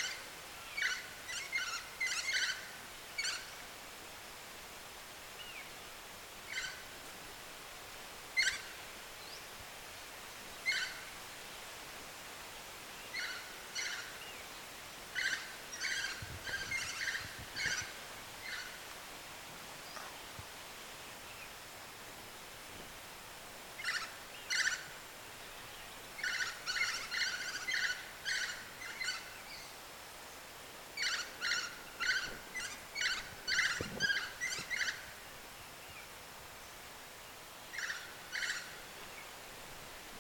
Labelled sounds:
Great Slaty Woodpecker (Mulleripicus pulverulentus)
- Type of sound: call